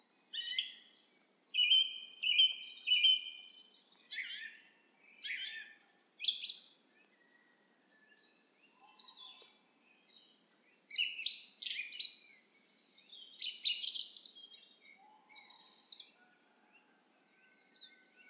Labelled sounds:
Song Thrush (Turdus philomelos)
- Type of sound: song
- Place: Premsdorf (near Tauche), Brandenburg, Germany
- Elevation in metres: 70
- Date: 2023-03-18 05:56